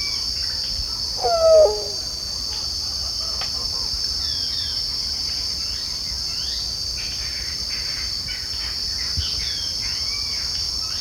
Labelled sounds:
Zigzag Heron (Zebrilus undulatus)
- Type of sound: call